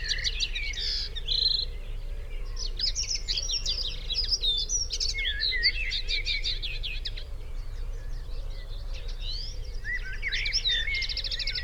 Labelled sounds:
Common Linnet (Linaria cannabina)